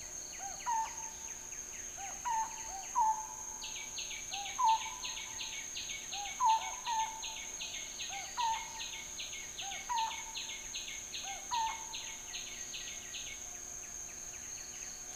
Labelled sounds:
Lineated Barbet (Psilopogon lineatus)
- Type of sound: song